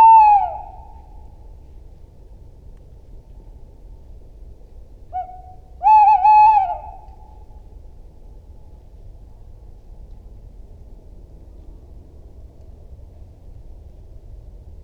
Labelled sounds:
Tawny Owl (Strix aluco)
- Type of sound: song